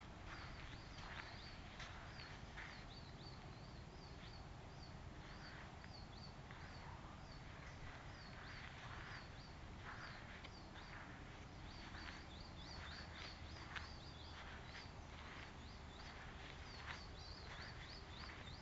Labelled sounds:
Eurasian Siskin (Spinus spinus)
- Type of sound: begging call, call
- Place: Urzhumka, Russian Federation
- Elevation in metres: 60
- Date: 2013-08-13 09:00